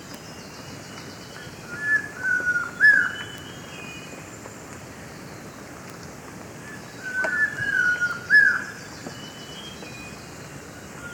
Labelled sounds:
Chestnut-crowned Antpitta (Grallaria ruficapilla)
- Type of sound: song